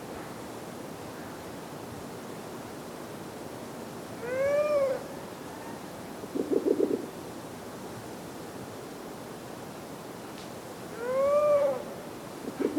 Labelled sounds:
Tawny-browed Owl (Pulsatrix koeniswaldiana)